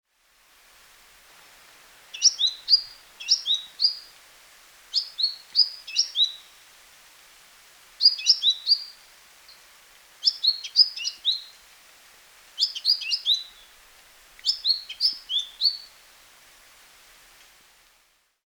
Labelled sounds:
Anchieta's Sunbird (Anthreptes anchietae)
- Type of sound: song
- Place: Mutinondo Wilderness area, Northern Province, Zambia
- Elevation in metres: 1500
- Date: 2021-08-01